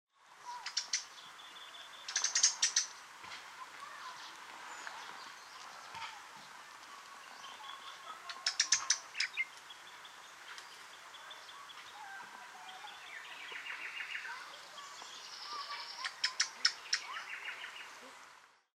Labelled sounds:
Abyssinian Thrush (Turdus abyssinicus)
- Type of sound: call
- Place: Goba area, Ethiopia
- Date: 2015-12-10 18:00